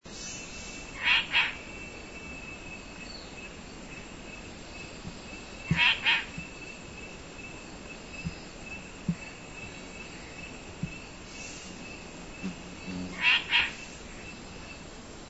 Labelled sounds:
Sulphur-bellied Tyrant-Manakin (Neopelma sulphureiventer)
- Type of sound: song
- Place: Siete Julio, near Riberalta, Bolivia
- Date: 2000-10-09